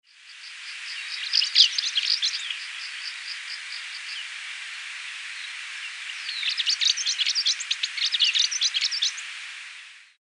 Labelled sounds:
Grey-bellied Flowerpiercer (Diglossa carbonaria)
- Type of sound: song
- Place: Quillacollo, La Paz, Cochabamba, Bolivia
- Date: 1996-03-09